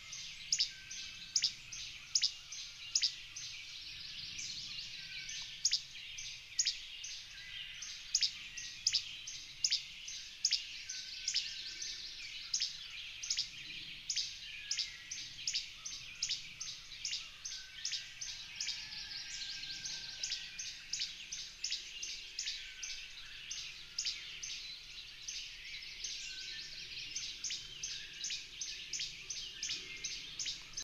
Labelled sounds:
Least Flycatcher (Empidonax minimus)
- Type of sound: song